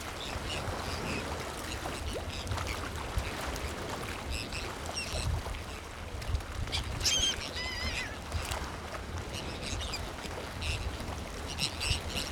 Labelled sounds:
Cabot's Tern (Thalasseus acuflavidus)